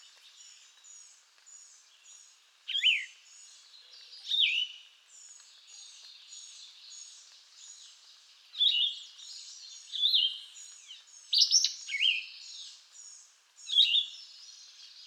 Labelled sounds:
Yellow-throated Vireo (Vireo flavifrons)
- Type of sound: song